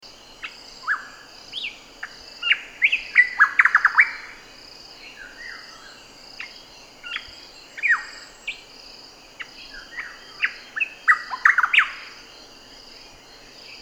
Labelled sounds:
Eastern Nicator (Nicator gularis)
- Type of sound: song
- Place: Likhubula Mission area, Mulanje, Southern Region, Malawi
- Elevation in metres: 800
- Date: 2015-12-10 05:58